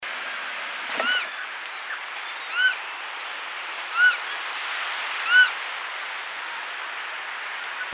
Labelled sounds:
South Island Takahe (Porphyrio hochstetteri)
- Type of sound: song
- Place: Tawharanui Regional Park, Auckland, Auckland, New Zealand
- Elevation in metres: 20
- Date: 2016-11-24 15:00
- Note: Last few vocalizations of a natural duet from two of three birds along trail in open. The yelps were given as the birds threw their heads up for each note with bill wide open. After these calls completed, one bird rushed to another with wings out and contacted it bill-to-bill (a pair greeting or aggressive maneuver?). A recently introduced population